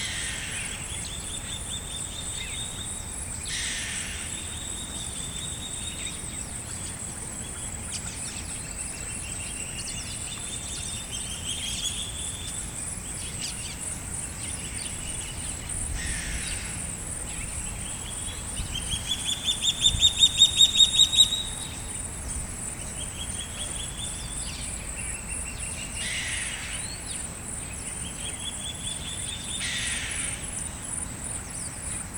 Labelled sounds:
Gabar Goshawk (Micronisus gabar)
- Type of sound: call